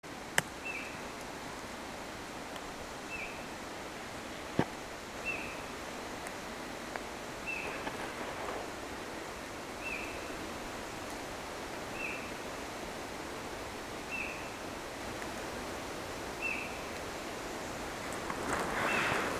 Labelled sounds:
Eurasian Bullfinch (Pyrrhula pyrrhula)
- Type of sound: call
- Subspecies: cineracea
- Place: Kiknursky District, Kirov Oblast, Russian Federation
- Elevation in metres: 130
- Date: 2020-08-30 08:30